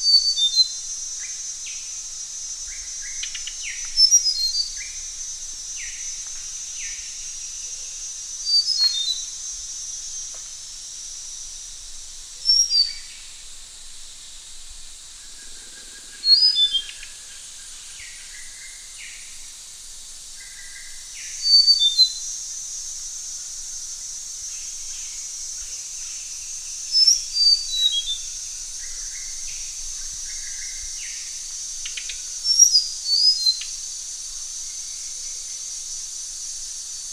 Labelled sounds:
Bornean Blue Flycatcher (Cyornis superbus)
- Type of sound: song